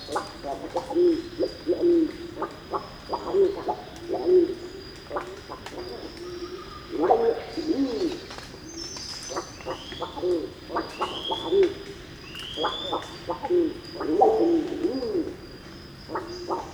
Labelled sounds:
Wompoo Fruit Dove (Ptilinopus magnificus)